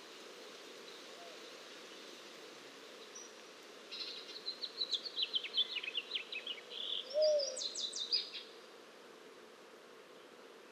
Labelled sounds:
Mourning Dove (Zenaida macroura)
- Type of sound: nest coo